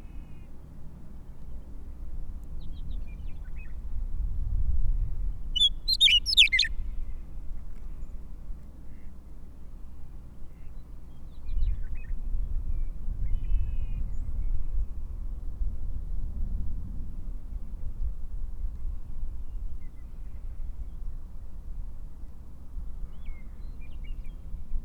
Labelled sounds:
Western Meadowlark (Sturnella neglecta)
- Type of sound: song